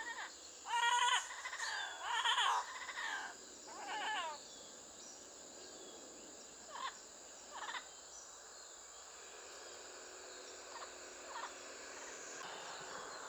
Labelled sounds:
Yellow-headed Amazon (Amazona oratrix)
- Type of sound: call